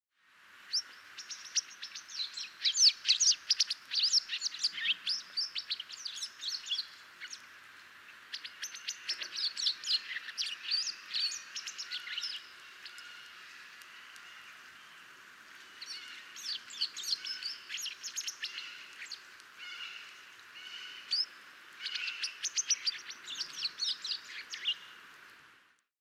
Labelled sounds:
White Wagtail (Motacilla alba)
- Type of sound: song
- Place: Summer Palace park, Lhasa, China
- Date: 2019-07-23 09:30